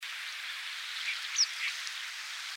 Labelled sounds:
Eastern Yellow Wagtail (Motacilla tschutschensis)
- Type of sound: call
- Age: juvenile
- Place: Hel, Puck County, Pomeranian Voivodeship, Poland
- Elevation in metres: 0
- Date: 2022-09-27 18:00